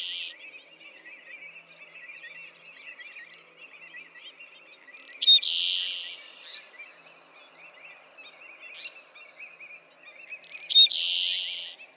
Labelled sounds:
Seaside Sparrow (Ammospiza maritima)
- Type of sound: song